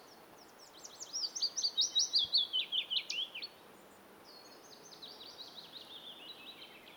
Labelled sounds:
Willow Warbler (Phylloscopus trochilus)
- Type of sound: song
- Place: Nairn, Laikenbuie farm, United Kingdom
- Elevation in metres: 70
- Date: 2019-05-03 14:30